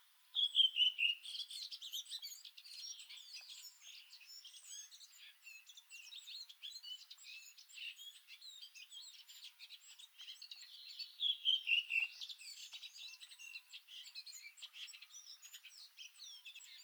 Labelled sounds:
Redwing (Turdus iliacus)
- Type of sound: song